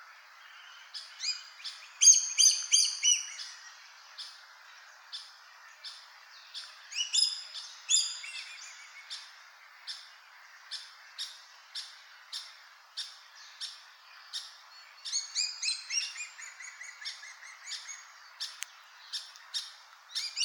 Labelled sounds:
Common Black Hawk (Buteogallus anthracinus)
- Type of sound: song